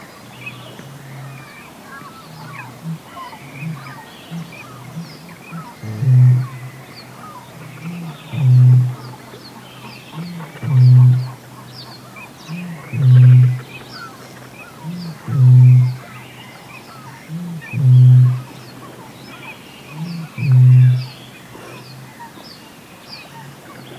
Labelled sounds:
Eurasian Bittern (Botaurus stellaris)
- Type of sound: song
- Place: Nasva, Saaremaa Parish, Saare maakond, Estonia
- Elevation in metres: 3
- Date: 2020-04-29 05:03
- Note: Can be heard from long range, tried to get as near as possible. There was at least 4 others in different places nearby